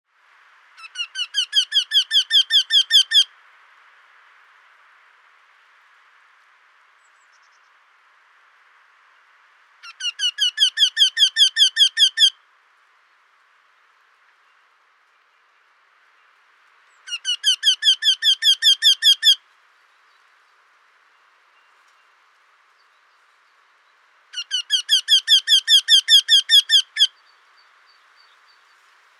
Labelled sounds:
Eurasian Wryneck (Jynx torquilla)
- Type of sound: song
- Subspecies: torquilla
- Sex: male
- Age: adult
- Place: Gmina Gryfino (near Gryfino), Powiat gryfiński, Zachodniopomorskie, Poland
- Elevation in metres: 30
- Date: 2021-04-22 18:00